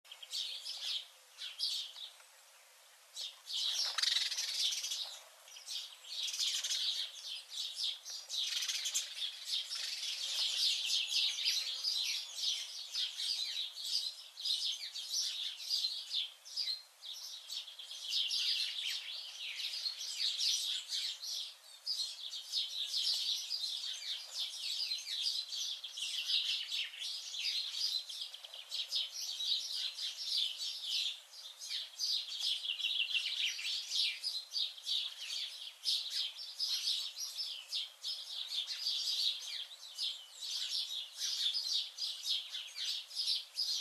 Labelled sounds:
House Sparrow (Passer domesticus)
- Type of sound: alarm call, begging call, call, flight call
- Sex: female, male
- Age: juvenile
- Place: cerca del pantano de la minilla, sevilla, andalucía, Spain
- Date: 2016-06-02
- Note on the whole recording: Parte 7 de 31. Una jornada en una colonia de cría de gorrión común ubicada en el puente que cruza un pequeño arroyo en el campo cerca de una explotación de ganado vacuno. Junto a los gorriones se oyen en segundo plano las especies forestales que comparten este hábitat y también el macho residente de ruiseñor común que vive en la orilla del este arroyo. De vez en cuándo algún depredador hace que todas las aves de la zona prorrumpan en llamadas de alarma. Algún mugido esporádico denota la cercanía de las vacas de esta explotación